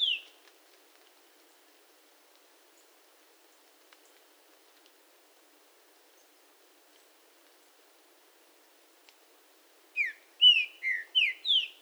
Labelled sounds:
Green-winged Saltator (Saltator similis)
- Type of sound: song